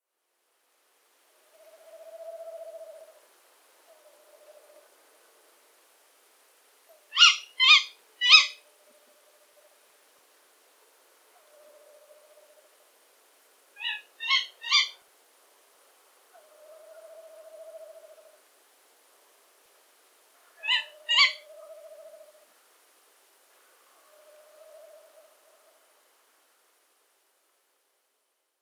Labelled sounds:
Tawny Owl (Strix aluco)
- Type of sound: call
- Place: Lurcy-Lévis, Allier, Auvergne, France
- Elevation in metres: 240
- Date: 2017-07-29 22:06